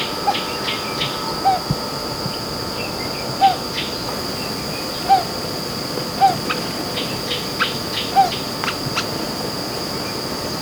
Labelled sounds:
Spot-flanked Barbet (Tricholaema lacrymosa)
- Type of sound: song
- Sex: male
- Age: adult
- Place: West Kolwa (near Kisumu), Kisumu Central, Kisumu County, Kenya
- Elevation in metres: 1100
- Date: 2023-06-07 07:00